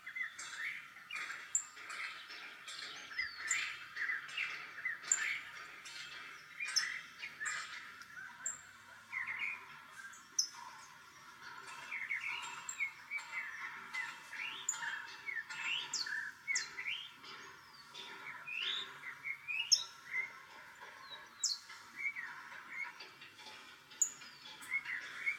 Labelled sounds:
Tropical Mockingbird (Mimus gilvus)
- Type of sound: song